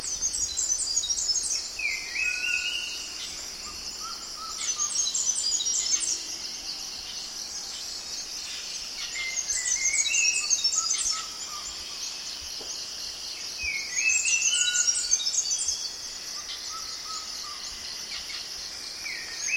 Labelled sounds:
Black-crowned White-eye (Zosterops atrifrons)
- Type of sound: song
- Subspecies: atrifrons
- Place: Tangkoko Nature Reserve, Sulawesi, Indonesia
- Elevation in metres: 10
- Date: 2013-09-20 11:30